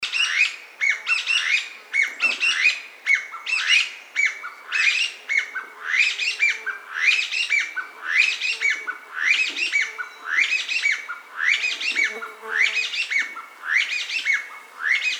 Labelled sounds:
Chinese Bamboo Partridge (Bambusicola thoracicus)
- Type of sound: call, song
- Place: Longcanggou, Yingjing, Sichuan, China
- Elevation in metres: 1800
- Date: 2014-05-31 14:40
- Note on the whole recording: Pair of birds in dense bamboo. Same birds as XC183656